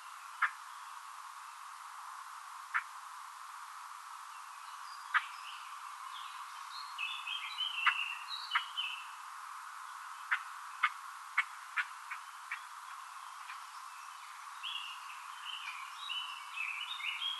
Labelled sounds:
Eurasian Blackcap (Sylvia atricapilla)
- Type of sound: song